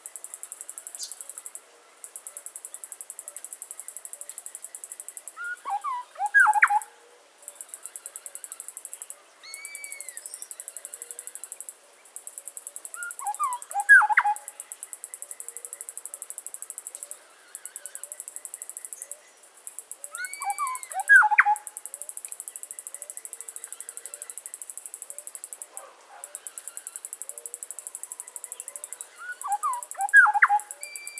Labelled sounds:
Black-bellied Wren (Pheugopedius fasciatoventris)
- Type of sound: song